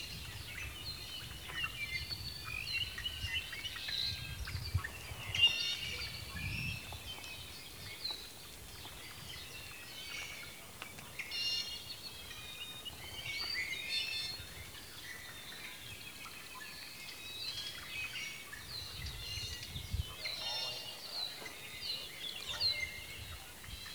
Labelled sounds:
Iiwi (Drepanis coccinea)